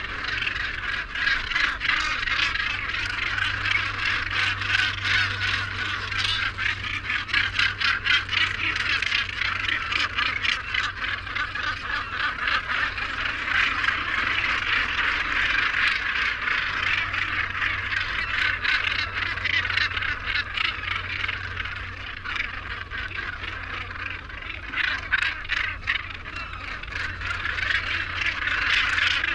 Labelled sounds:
Northern Gannet (Morus bassanus)